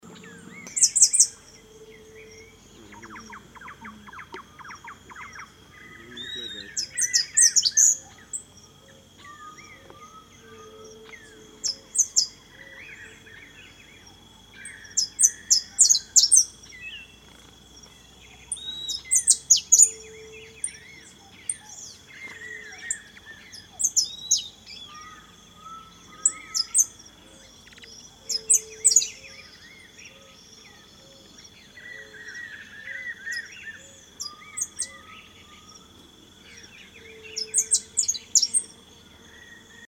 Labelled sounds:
Saffron Finch (Sicalis flaveola)
- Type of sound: song
- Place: Aquidauana, MS. Road to Barra Mansa, Brazil
- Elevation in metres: 160
- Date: 2000-01-11 07:08
- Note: Road to Barra Mansa - scattered clumps of bushes with short grass between - pair of birds inspecting old nest of Furnarius rufus